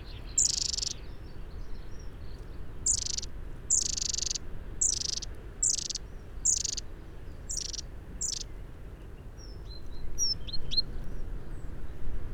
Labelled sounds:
Long-tailed Tit (Aegithalos caudatus)
- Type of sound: call